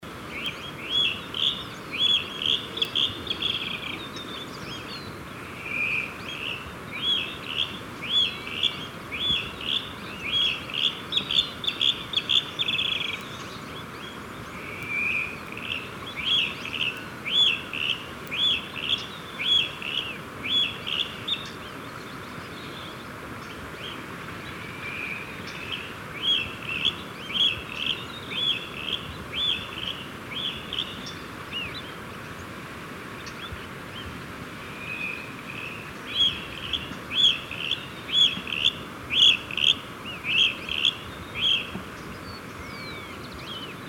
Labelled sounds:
Plumbeous Rail (Pardirallus sanguinolentus)
- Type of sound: song
- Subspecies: simonsi
- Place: Loja: 2 km E Cariamanga, Ecuador
- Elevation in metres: 2300
- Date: 1991-04-07